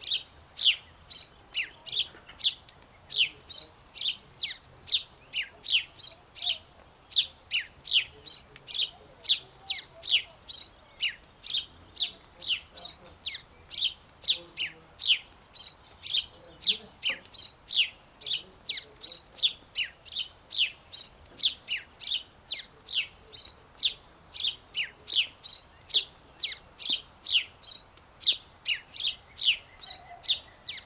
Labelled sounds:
House Sparrow (Passer domesticus)